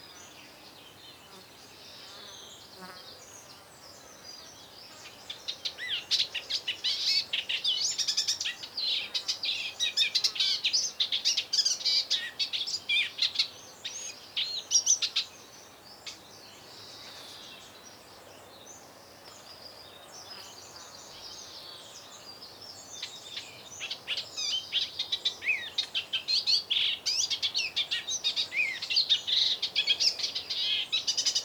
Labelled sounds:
Western Olivaceous Warbler (Iduna opaca)
- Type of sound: song